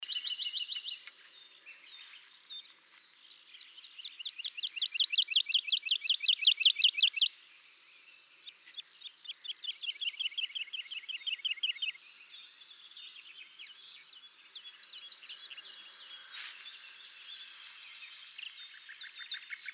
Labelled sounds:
Woodlark (Lullula arborea)
- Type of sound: song
- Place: Marcilly-sur-Tille, Côte-d'Or, Bourgogne-Franche-Comté, France
- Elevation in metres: 300
- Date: 2012-04-13 09:30